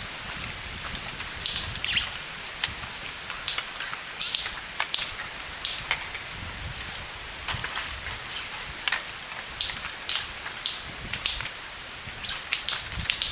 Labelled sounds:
White-bearded Manakin (Manacus manacus)